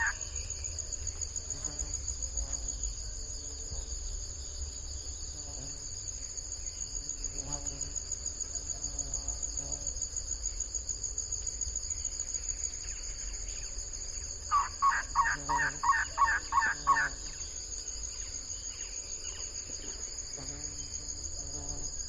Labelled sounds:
Elegant Trogon (Trogon elegans)
- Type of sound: song